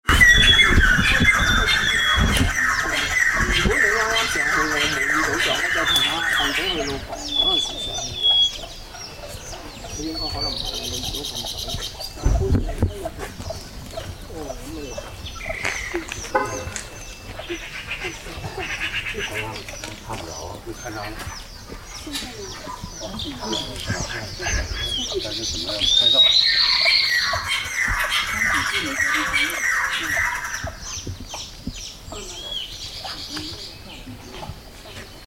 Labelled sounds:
Rufous-cheeked Laughingthrush (Garrulax castanotis)
- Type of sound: song
- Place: Jianfengling, Hainan Sheng, China
- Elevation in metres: 900
- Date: 2022-01-13 07:30